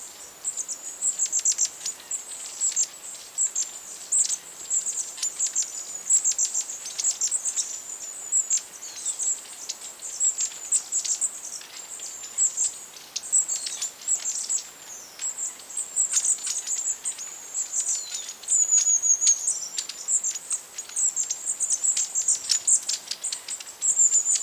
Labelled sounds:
Long-tailed Tit (Aegithalos caudatus)